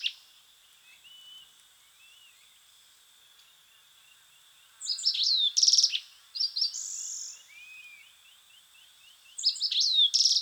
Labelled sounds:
Yellow-eyed Junco (Junco phaeonotus)